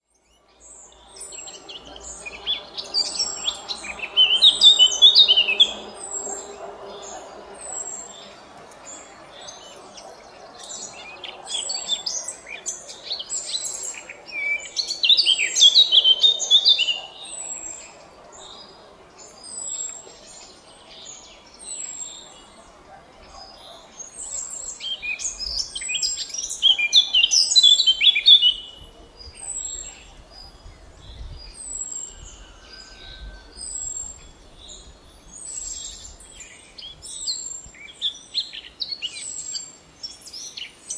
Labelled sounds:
Eurasian Blackcap (Sylvia atricapilla)
- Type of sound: song
- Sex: male
- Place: Gmina Czernica (near Gajków), wrocławski, Lower Silesian Voivodeship, Poland
- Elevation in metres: 120
- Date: 2013-05-13 12:30
- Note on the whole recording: Habitat: mixed forest